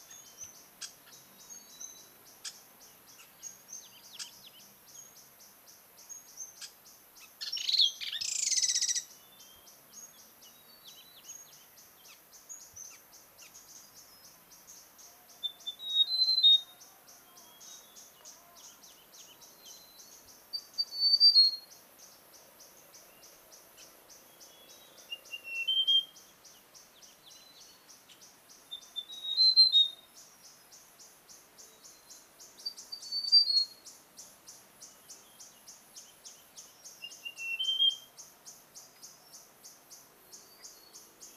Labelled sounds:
Mountain Tailorbird (Phyllergates cucullatus)